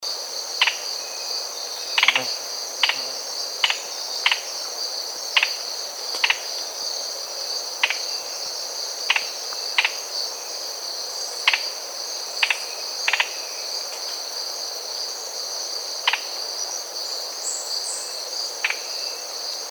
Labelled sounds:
Ruddy Foliage-gleaner (Clibanornis rubiginosus)
- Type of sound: call
- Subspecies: nigricauda
- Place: Milpe, Pichincha, Ecuador
- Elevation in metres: 720
- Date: 2002-08-24 09:00
- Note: Contact calls?